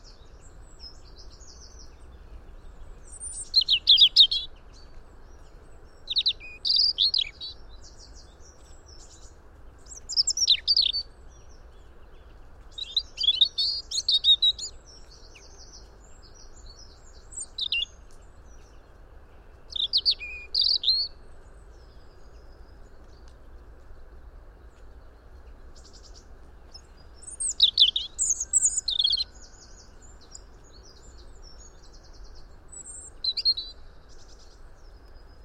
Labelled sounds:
European Robin (Erithacus rubecula)
- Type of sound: song